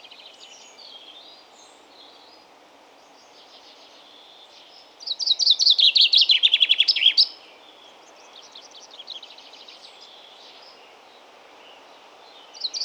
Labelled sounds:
Common Chaffinch (Fringilla coelebs)
- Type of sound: song